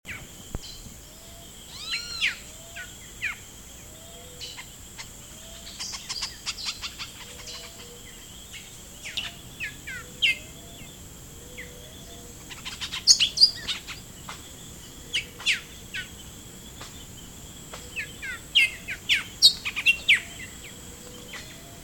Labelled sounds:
Olivaceous Saltator (Saltator olivascens)
- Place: Isla de Tierra Bomba, Colombia
- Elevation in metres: 100
- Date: 1996-01-08